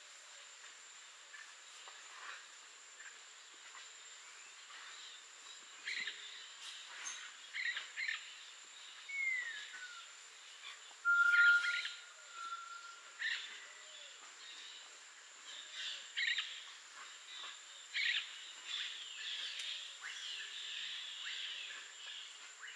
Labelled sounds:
Thicket Tinamou (Crypturellus cinnamomeus)
- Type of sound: song